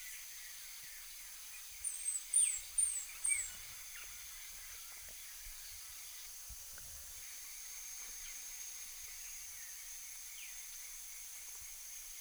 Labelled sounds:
Grauer's Broadbill (Pseudocalyptomena graueri)